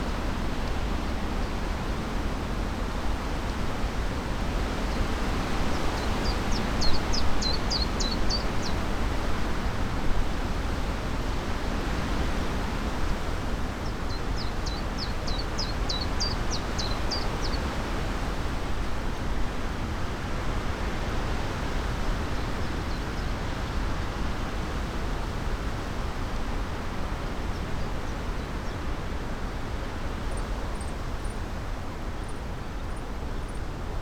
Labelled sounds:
Common Chiffchaff (Phylloscopus collybita)